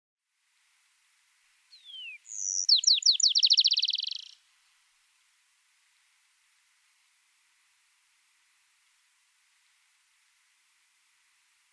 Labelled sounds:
Black-chinned Sparrow (Spizella atrogularis)
- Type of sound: song
- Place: Guadalupe Mountains National Park, Texas, United States
- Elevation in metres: 1900
- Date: 2011-06-16 08:50